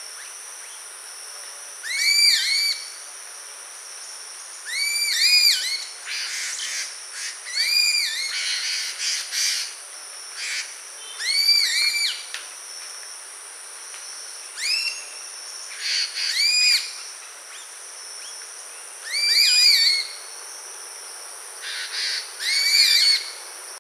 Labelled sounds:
Yellowish Bulbul (Hypsipetes everetti)